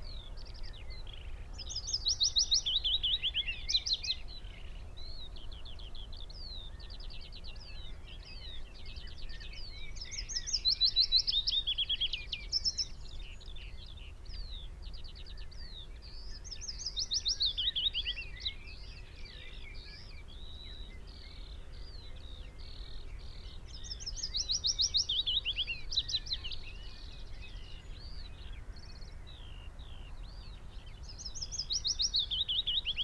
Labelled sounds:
Willow Warbler (Phylloscopus trochilus)
- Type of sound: song